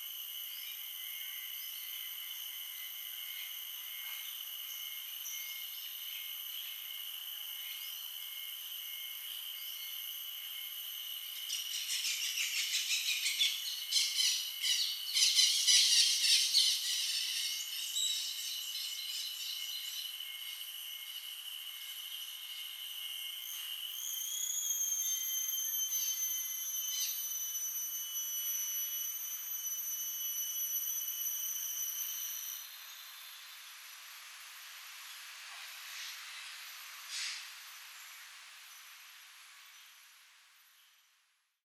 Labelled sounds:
Long-tailed Parakeet (Psittacula longicauda)